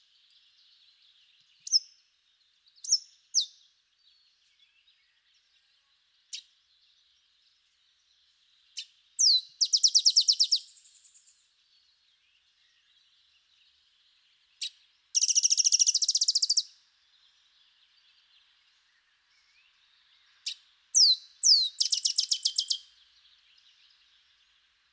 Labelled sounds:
White-throated Towhee (Melozone albicollis)
- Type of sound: dawn song